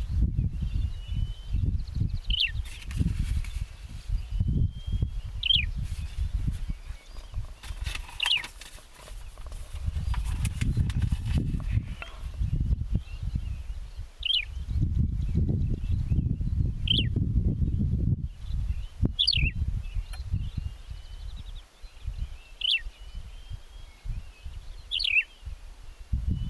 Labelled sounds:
Eastern Clapper Lark (Mirafra fasciolata)
- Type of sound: call